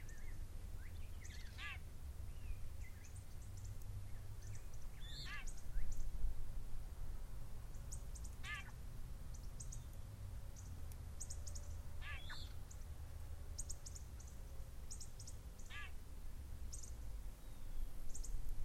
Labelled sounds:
Black-vented Oriole (Icterus wagleri)
- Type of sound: call
- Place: KM 17.7 near Xochipala, Xochipala - La Laguna highway, Guerrero, Mexico
- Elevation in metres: 1382
- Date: 2010-06-13 17:14